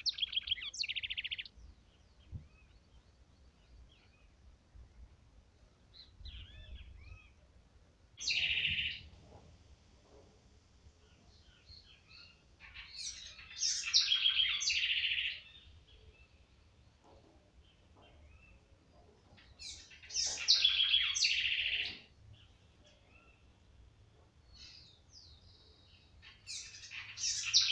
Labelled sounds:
House Wren (Troglodytes aedon)
- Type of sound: song